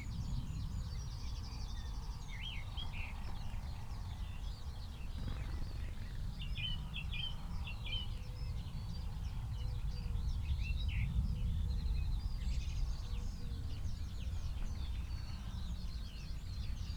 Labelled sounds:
Common Blackbird (Turdus merula)